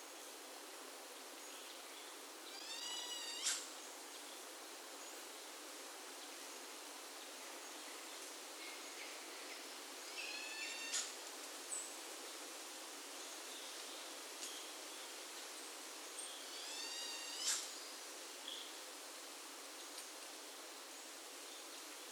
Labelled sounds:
White-throated Woodcreeper (Xiphocolaptes albicollis)